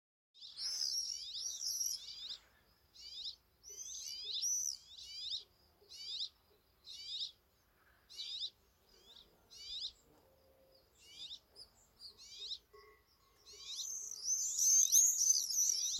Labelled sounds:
Rock Sparrow (Petronia petronia)
- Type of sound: alarm call
- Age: juvenile
- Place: Sila National Park, Province of Cosenza, Calabria, Italy
- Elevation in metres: 1600
- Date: 2020-06-19 15:07
- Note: c.m. sopr